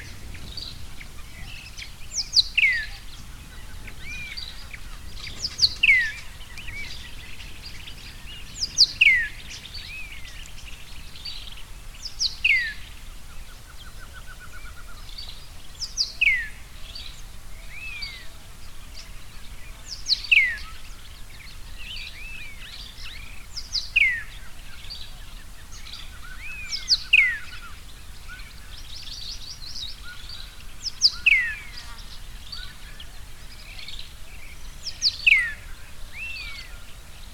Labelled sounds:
Long-billed Wren (Cantorchilus longirostris)
- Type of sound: song